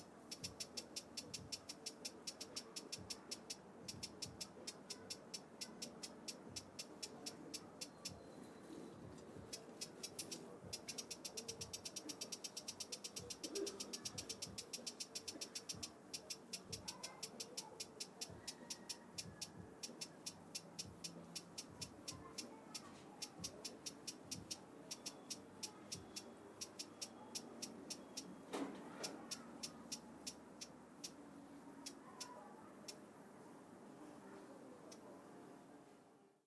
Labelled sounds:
Broad-billed Hummingbird (Cynanthus latirostris)
- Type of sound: call